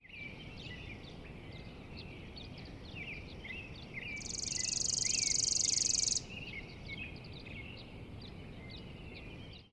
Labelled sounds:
Chipping Sparrow (Spizella passerina)
- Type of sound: song
- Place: West Glacier, Flathead County, Montana, United States
- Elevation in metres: 1100
- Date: 2017-06-20 06:00
- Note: Recorded in Glacier National Park in June. Is this a Chipping Sparrow?